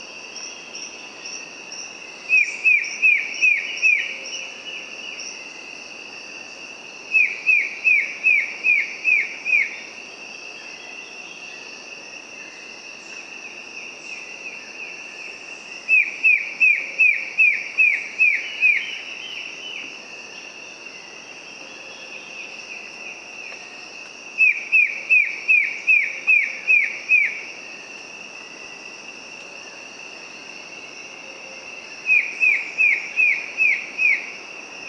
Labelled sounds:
Black-headed Antbird (Percnostola rufifrons)
- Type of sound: song